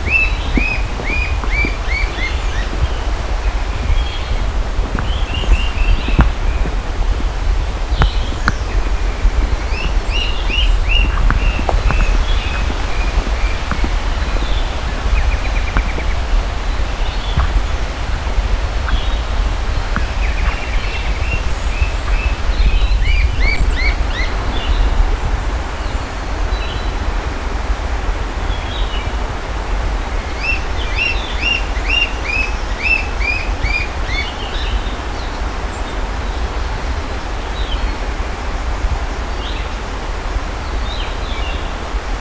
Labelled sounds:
Brown-billed Scythebill (Campylorhamphus pusillus)
- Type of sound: song